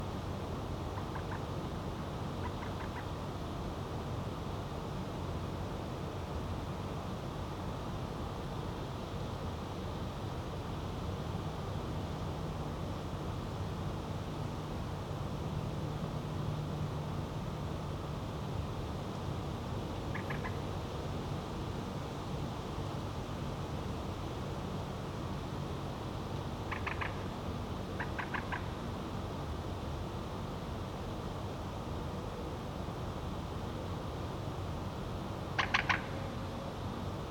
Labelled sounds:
Common Moorhen (Gallinula chloropus)
- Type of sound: nocturnal flight call
- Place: Les Molières, Essonne, Île-de-France, France
- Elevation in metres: 170
- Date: 2021-03-08 01:00